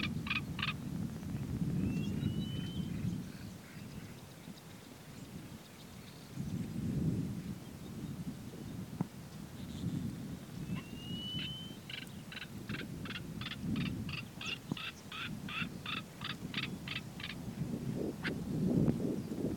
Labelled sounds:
Northern Black Korhaan (Afrotis afraoides)
- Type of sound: call